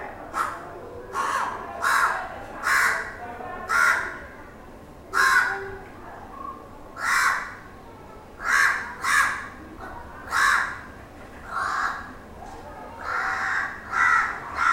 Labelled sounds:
House Crow (Corvus splendens)
- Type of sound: call